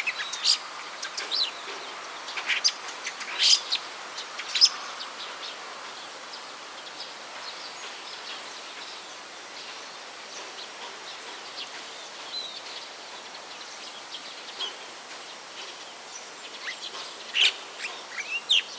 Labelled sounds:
Burmese Shrike (Lanius collurioides)